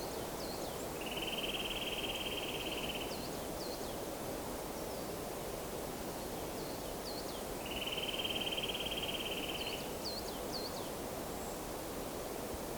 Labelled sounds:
Eurasian Nuthatch (Sitta europaea)
- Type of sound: song